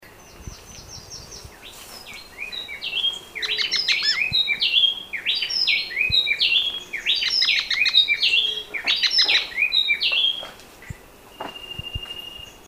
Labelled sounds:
Hermit Wood Wren (Henicorhina anachoreta)
- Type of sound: song
- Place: San Lorenzo ridge, Colombia
- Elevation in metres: 2500